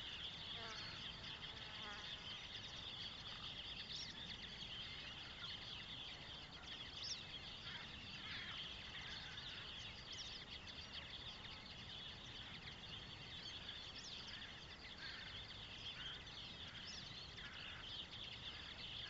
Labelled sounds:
Common Linnet (Linaria cannabina)